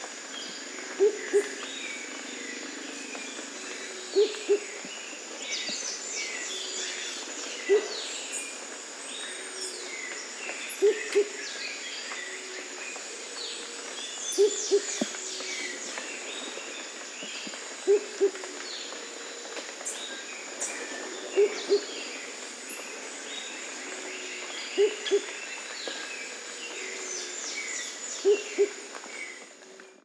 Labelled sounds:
Lesson's Motmot (Momotus lessonii)
- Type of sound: song
- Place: Carara, San José, Costa Rica
- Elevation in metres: 320
- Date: 2022-04-09 06:30